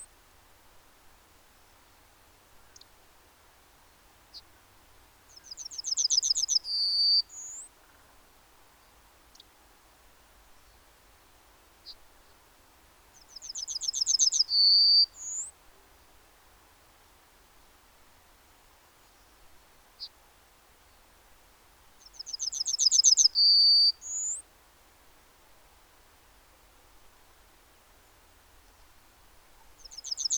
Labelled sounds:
Yellowhammer (Emberiza citrinella)